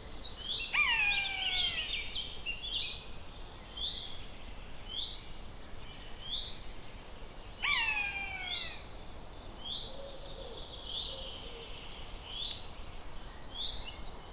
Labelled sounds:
Common Buzzard (Buteo buteo)
- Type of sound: call